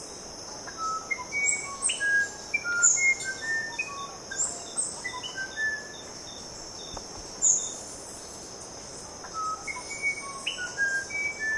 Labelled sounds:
Musician Wren (Cyphorhinus arada)
- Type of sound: song